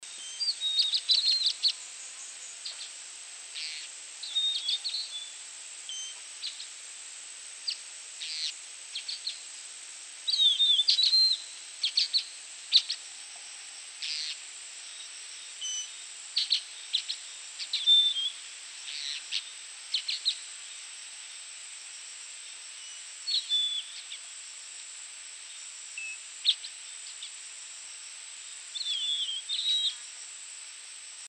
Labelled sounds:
Blue-rumped Parrot (Psittinus cyanurus)
- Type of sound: flight call
- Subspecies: pontius
- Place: North Siberut, Kepulauan Mentawai, West Sumatra, Indonesia
- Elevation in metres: 50
- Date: 2019-08-22 17:25